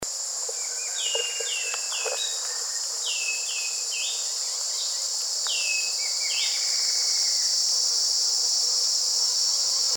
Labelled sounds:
Greenish Schiffornis (Schiffornis virescens)
- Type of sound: song
- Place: Poço Preto trail, Iguaçu NP, Parana state, Brazil
- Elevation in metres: 200
- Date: 2011-02-17 13:30
- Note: Natural song of unseen bird in forest edge by flooded area